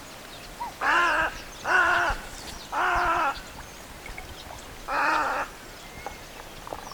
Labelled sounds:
Little Egret (Egretta garzetta)
- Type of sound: call
- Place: Kilombero river (sailing on the river), near Ifakara bridge, Ulanga, Morogoro Region, Tanzania
- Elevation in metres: 245
- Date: 2019-06-29 10:51